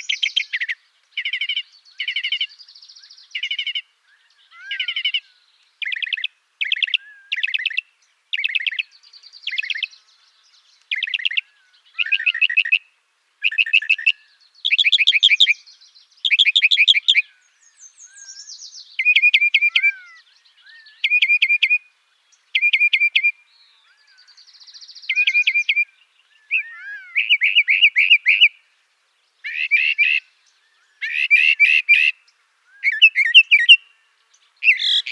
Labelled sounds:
Northern Mockingbird (Mimus polyglottos)
- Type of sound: song